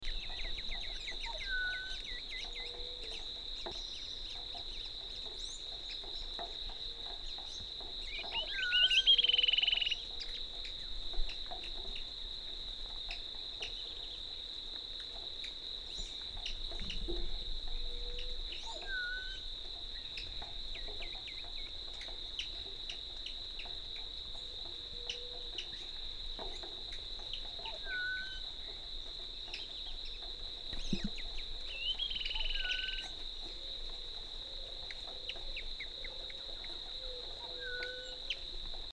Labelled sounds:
Solitary Cacique (Cacicus solitarius)
- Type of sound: call
- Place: Near Tarapoto, San Martin, Peru
- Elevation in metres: 320
- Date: 2013-09-19 07:06